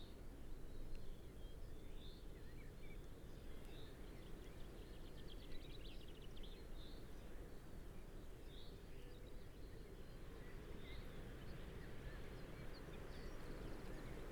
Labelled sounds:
Willow Warbler (Phylloscopus trochilus)
- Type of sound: song